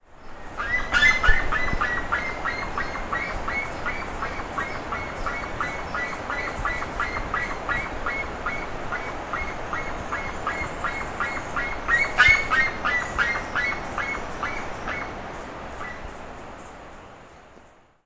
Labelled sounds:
Cauca Guan (Penelope perspicax)
- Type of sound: alarm call, flight call
- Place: PRN Barbas -Bremen // Sendero Yarumal, Colombia
- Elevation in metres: 1700
- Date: 2018-01-23 14:00